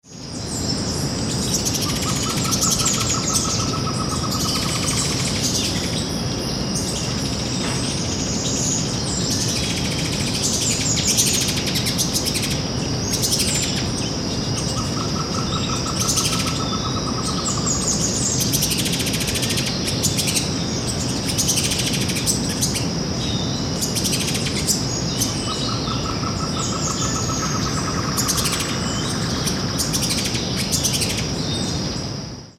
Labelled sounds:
Lemon-rumped Tanager (Ramphocelus icteronotus)
- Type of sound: call
- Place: Pichincha: Reserva Natural Kapari, San Miguel de los Bancos, Ecuador
- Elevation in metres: 980
- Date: 2021-04-02 07:03